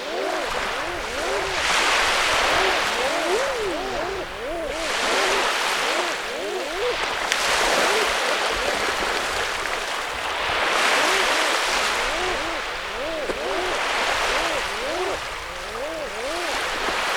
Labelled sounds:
Common Eider (Somateria mollissima)
- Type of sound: song